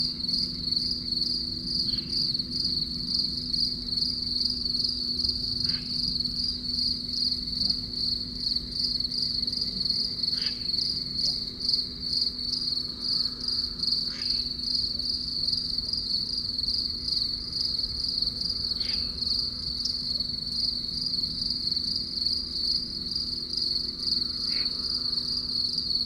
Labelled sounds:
Purple Heron (Ardea purpurea)
- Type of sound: nocturnal flight call
- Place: Saint-Junien, Haute-Vienne, Nouvelle-Aquitaine, France
- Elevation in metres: 220
- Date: 2022-05-12 22:14